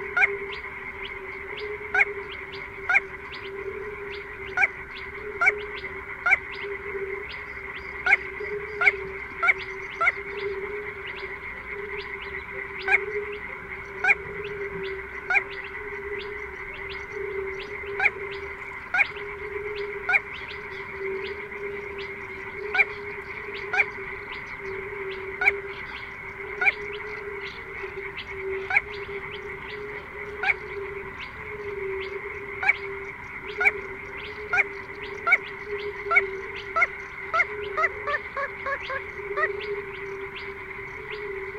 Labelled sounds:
Little Crake (Zapornia parva)
- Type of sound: call